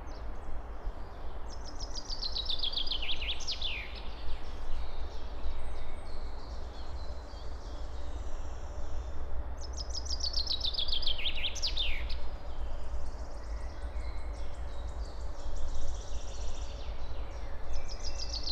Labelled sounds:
Common Chaffinch (Fringilla coelebs)